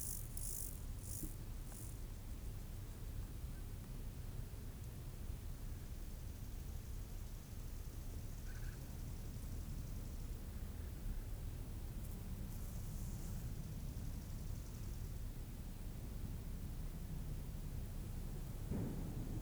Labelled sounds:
Chorthippus mollis
- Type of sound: full song